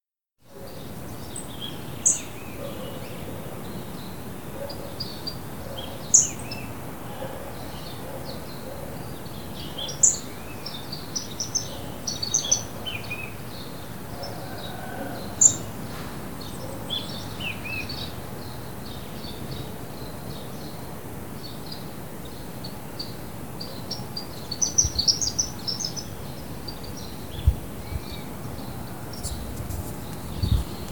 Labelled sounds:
Sick's Swift (Chaetura meridionalis)
- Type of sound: song
- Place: Rio das Ostras, Rio das Ostras, Rio de Janeiro, Brazil
- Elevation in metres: 10
- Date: 2019-09-15 07:00
- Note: Tempo nublado